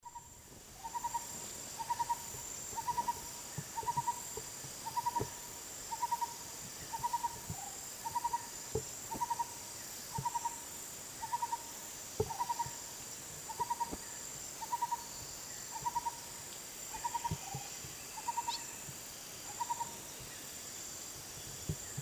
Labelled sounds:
Lineated Barbet (Psilopogon lineatus)
- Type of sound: song
- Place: Cát Tiên National Park, Tân Phú, Dong Nai, Vietnam
- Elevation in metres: 140
- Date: 2013-02-11 00:00